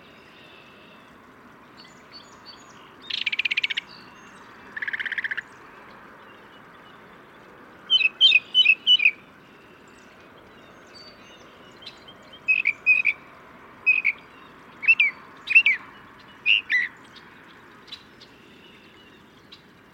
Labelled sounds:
Northern Mockingbird (Mimus polyglottos)